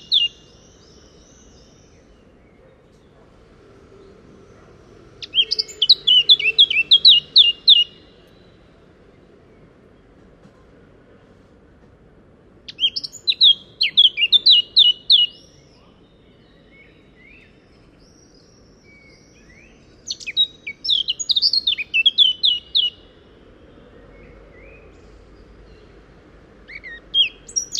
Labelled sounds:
Eurasian Blackcap (Sylvia atricapilla)
- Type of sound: song